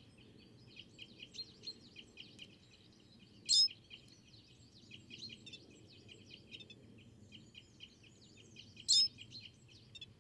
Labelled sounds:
Citril Finch (Carduelis citrinella)
- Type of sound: call